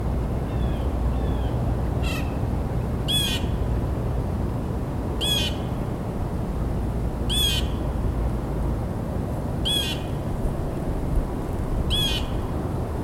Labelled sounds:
Blue Jay (Cyanocitta cristata)
- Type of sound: call
- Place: Ernest Oros Nature Preserve, Avenel, New Jersey, United States
- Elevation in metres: 0
- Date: 2019-11-30 07:00